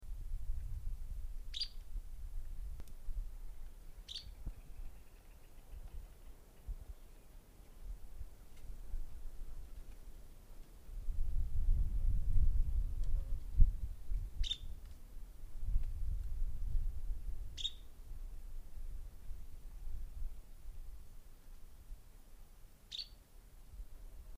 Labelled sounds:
Tawny-crowned Pygmy Tyrant (Euscarthmus meloryphus)
- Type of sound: alarm call, call
- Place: Canudos, Canudos, Bahia, Brazil
- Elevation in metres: 380
- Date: 2011-11-22 09:00